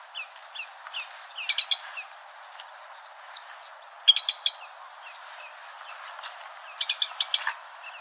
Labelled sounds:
Virginia Rail (Rallus limicola)
- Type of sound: call
- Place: Kai Tai Lagoon, Port Townsend, Jefferson County, Washington, United States
- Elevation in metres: 0
- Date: 2020-09-05 08:30